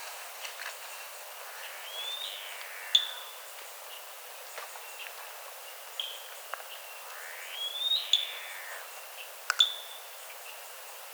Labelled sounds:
Swallow-tailed Nightjar (Uropsalis segmentata)
- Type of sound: song
- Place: Nono-Mindo Road, Pichincha, Ecuador
- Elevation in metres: 2300
- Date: 2023-09-21 05:30